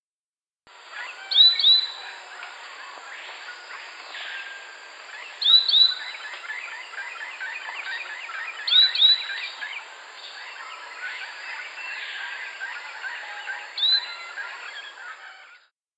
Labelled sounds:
Plumbeous Euphonia (Euphonia plumbea)
- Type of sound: call
- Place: BDFFP, Amazonas state, Brazil
- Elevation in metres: 110